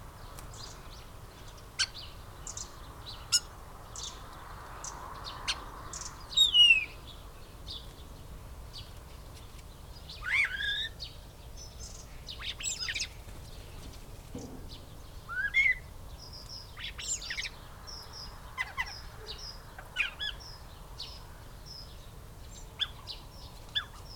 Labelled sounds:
Common Starling (Sturnus vulgaris)
- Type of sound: call